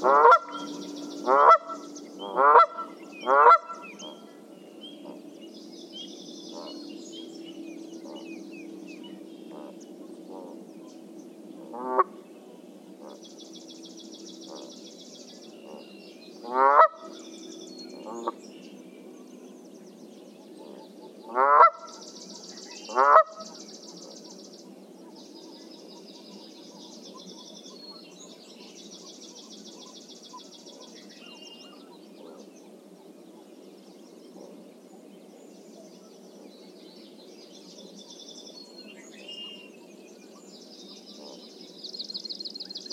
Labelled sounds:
Canada Goose (Branta canadensis)